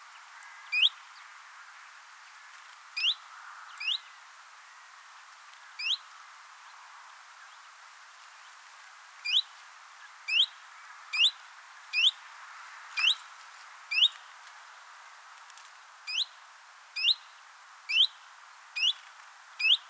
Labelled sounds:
Common Chiffchaff (Phylloscopus collybita)
- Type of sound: call